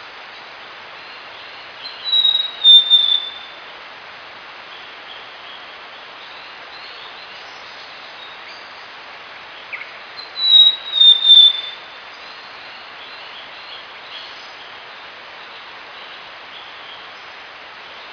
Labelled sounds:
Swynnerton's Robin (Swynnertonia swynnertoni)
- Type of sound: song